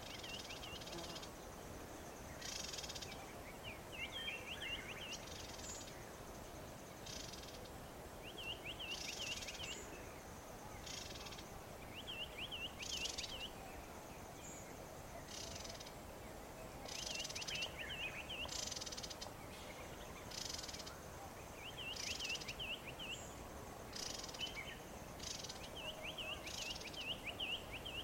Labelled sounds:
White-browed Scrub Robin (Cercotrichas leucophrys)
- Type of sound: alarm call